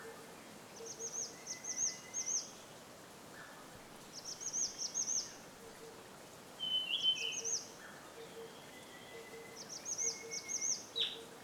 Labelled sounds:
Grey-chinned Minivet (Pericrocotus solaris)
- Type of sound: call
- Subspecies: griseogularis
- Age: adult
- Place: Taiwan, Hualien County, Taiwan Province
- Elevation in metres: 550
- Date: 2013-04-16 06:36